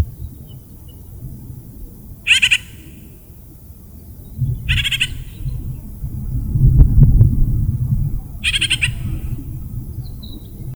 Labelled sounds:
White-winged Grosbeak (Mycerobas carnipes)
- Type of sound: subsong